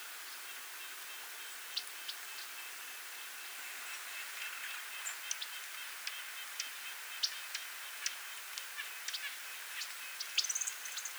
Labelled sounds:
Dark-eyed Junco (Junco hyemalis)